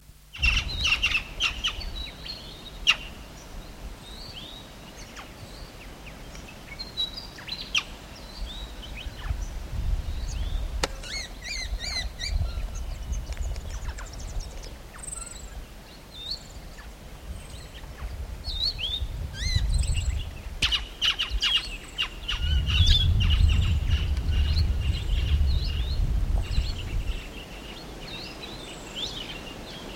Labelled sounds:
Eastern Bluebonnet (Northiella haematogaster)
- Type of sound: call
- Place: 30 km N of Deniliquin, NSW, Australia
- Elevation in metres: 30
- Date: 2000-01-02
- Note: Previously published on AVoCet as AV5349. Certainty: 100%. ID determined by: not specifically indicated; recordist normally sees birds recorded and indicates if any question; matches cut in FGAB. GPS: GeoHack